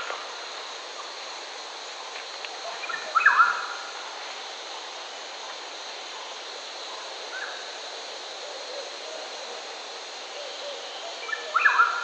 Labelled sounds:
Green-headed Oriole (Oriolus chlorocephalus)
- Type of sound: song